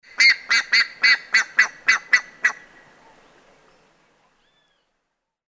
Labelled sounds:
Buff-necked Ibis (Theristicus caudatus)
- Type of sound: canto em voo
- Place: Rio Santo Antônio, Sao Roque de Minas-MG, Minas Gerais, Brazil
- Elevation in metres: 750
- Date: 2017-07-19 07:15
- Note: habitat:Cerrado - Mata Ciliar; recorder:Sony PCM-M10; microphone:Sennheiser ME-066; volume setting:6.; weather:Ensolarado